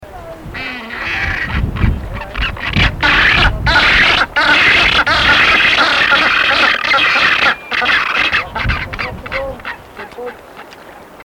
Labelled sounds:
Southern Rockhopper Penguin (Eudyptes chrysocome)
- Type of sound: call
- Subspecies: chrysocome
- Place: West Point Island, Falkland Islands, United Kingdom
- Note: Previously published on AVoCet as AV7566. Certainty: 100%. ID determined by: seen. GPS: GeoHack. digitized from cassette